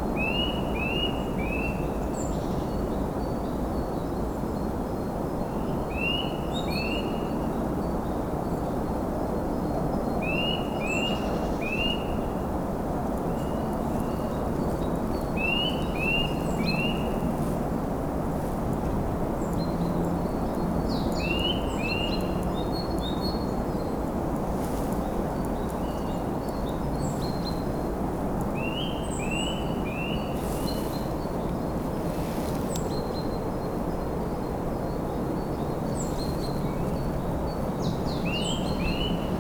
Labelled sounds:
Eurasian Nuthatch (Sitta europaea)
- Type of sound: call